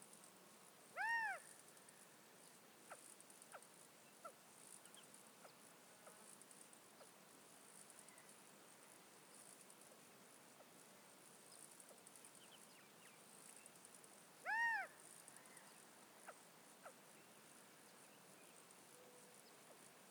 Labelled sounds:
California Quail (Callipepla californica)
- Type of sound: call, clucking, song
- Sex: male
- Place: Alderpoint, Humboldt County, California, United States
- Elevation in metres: 110
- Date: 2015-05-01 18:41